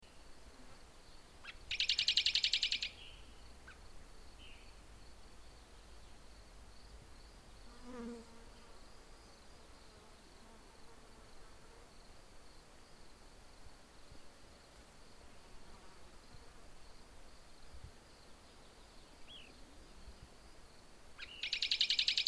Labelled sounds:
Canyon Towhee (Melozone fusca)
- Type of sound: song
- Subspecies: mesoleuca
- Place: Paradise Cemetery, Chiricahua Mountains, Cochise County, Arizona, United States
- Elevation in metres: 1600
- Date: 2008-07-21 07:22